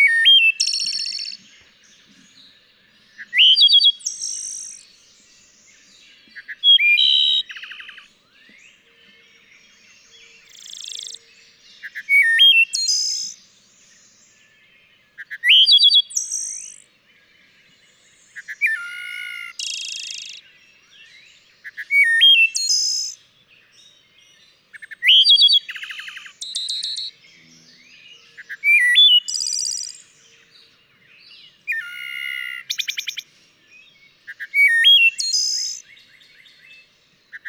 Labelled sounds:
Wood Thrush (Hylocichla mustelina)
- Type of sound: dawn song